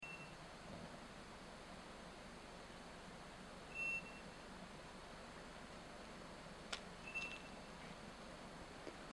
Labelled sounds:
Short-tailed Scimitar Babbler (Napothera danjoui)
- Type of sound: call
- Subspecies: parvirostris
- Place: Bach Ma National Park, Vietnam
- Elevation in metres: 1000
- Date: 2016-01-14 16:30